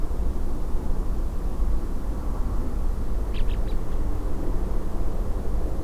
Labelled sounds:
Ring Ouzel (Turdus torquatus)
- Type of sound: nocturnal flight call
- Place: Great Britain (near Shirley), West Midlands, England, United Kingdom
- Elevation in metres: 130
- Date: 2023-09-23 03:10
- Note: +5 gain applied to this recording of a single NFC from a Ring Ouzel migrating over a suburban garden